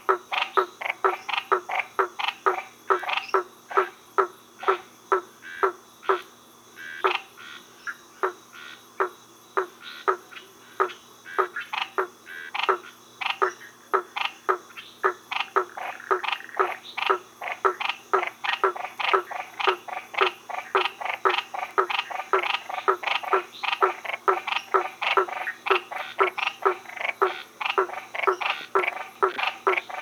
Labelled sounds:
Fuscous-blotched Treefrog (Scinax fuscovarius)
- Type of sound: territorial call